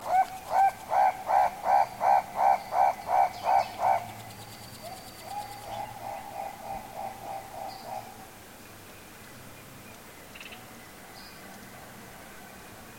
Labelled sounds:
Guinea Turaco (Tauraco persa)
- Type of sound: song
- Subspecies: persa
- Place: Station scientifique de Lamto, Ivory Coast
- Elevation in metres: 80
- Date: 2017-02-12 08:30